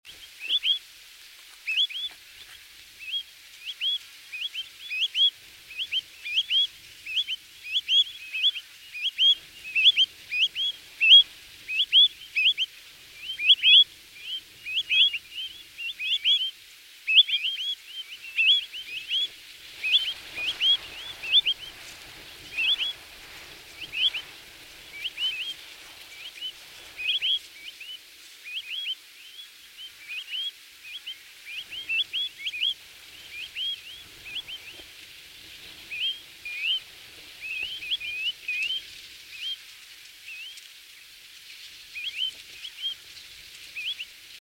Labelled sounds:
Australian Pratincole (Stiltia isabella)
- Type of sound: flight call
- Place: Roebuck Plains Station, Western Australia, Australia
- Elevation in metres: 10
- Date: 2018-07-23 12:45
- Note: Flock flying past near edge of Kidney Bean Claypan. Recording amplified, and some wind removal applied using the Equalization tool in Audacity